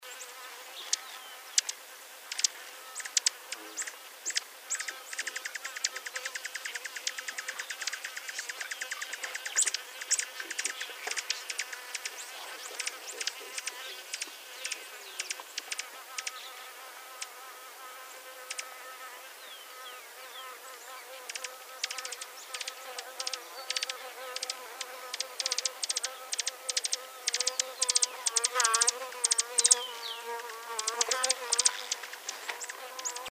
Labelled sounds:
Oasis Hummingbird (Rhodopis vesper)
- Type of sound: call
- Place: Lomas de Lachay, Lima, Peru
- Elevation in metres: 150
- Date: 2010-01-22 10:50